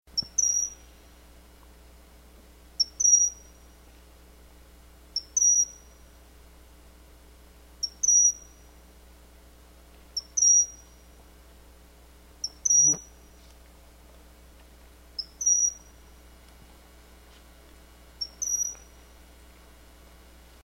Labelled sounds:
Long-tailed Bush Warbler (Locustella caudata)
- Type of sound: song
- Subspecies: caudata
- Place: Luzon; Mt. Polis, Philippines
- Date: 2010-04-12
- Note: Previously published on AVoCet as AV10854. Certainty: 100%. ID determined by: not specifically indicated; recordist normally sees birds recorded and indicates if any question. GPS: estimate from GPS